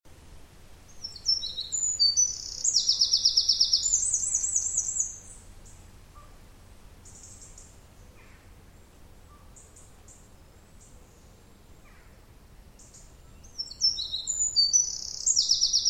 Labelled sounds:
Eurasian Wren (Troglodytes troglodytes)
- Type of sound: song
- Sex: male
- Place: Bangor, North Down, Northern Ireland, United Kingdom
- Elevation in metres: 3
- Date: 2014-07-05 06:00
- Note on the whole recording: Bright and mild morning. The bird perched in a close proximity. Some "tick" calls ( such as 0:07) and high pitched "seep" at 0:44 can be heard throughout the recording and belong to a European Robin